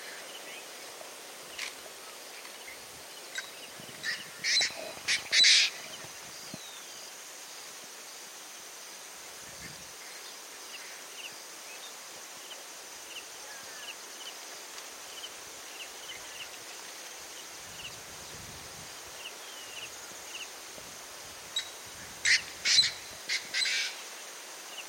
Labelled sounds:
Painted Francolin (Francolinus pictus)
- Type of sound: song
- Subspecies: pictus
- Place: Wasumbe, Sangli, Maharashtra, India
- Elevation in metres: 700
- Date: 2011-09-10 18:30